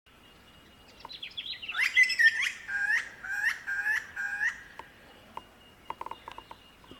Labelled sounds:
Grey Butcherbird (Cracticus torquatus)
- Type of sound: call, song
- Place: Morton NP- Bundanoon, New South Wales, Australia
- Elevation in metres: 600
- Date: 2014-10-03 05:39
- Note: Early morning call. Not edited. Up high in a Euch. Looking up and pumping wings when calling